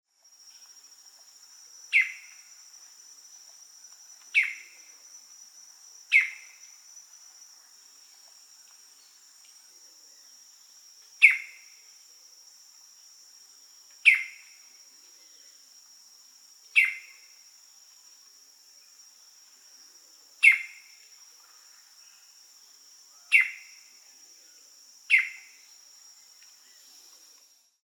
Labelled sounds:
White-lined Antbird (Myrmoborus lophotes)
- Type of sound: call
- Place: ARCC, Madre de Dios, Peru
- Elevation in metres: 240
- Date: 2013-03-04 16:45